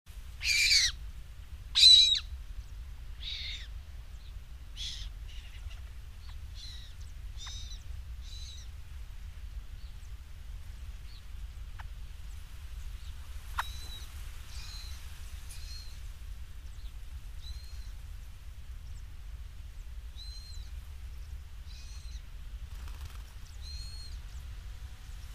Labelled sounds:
Montagu's Harrier (Circus pygargus)
- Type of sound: call
- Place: Sierra Norte de Sevilla (near Gerena), Sevilla, Andalucía, Spain
- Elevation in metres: 60
- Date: 2017-04-06